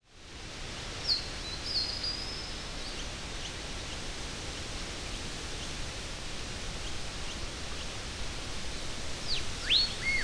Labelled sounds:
Grey Shrikethrush (Colluricincla harmonica)
- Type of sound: call, song
- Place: Briggs Regional Reserve, Tasmania, Australia
- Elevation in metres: 90
- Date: 2023-09-27 11:43
- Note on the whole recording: Windy conditions in a native eucalypt forest (regional forest reserve). Fourth of four recording excerpts following the behaviour of a small group of Grey Shrikethrushes (possibly juvenile). In this recording, a group of three Grey Shrike-thrushes seem to be playfully frolicking here and there, sharing, and on one occasion almost synchronising, an interesting call variation, in response to a fourth more distant Shrike-thrush, which is vocalising a more familiar or typical type of Shrikethrush call